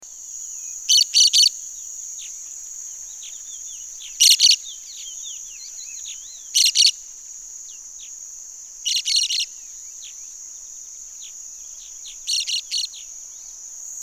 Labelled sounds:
Cobalt-winged Parakeet (Brotogeris cyanoptera)
- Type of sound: call
- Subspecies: cyanoptera
- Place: Mitu, Vaupes, Colombia
- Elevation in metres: 190
- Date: 2011-06-08 06:42
- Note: calls from a small flyover flock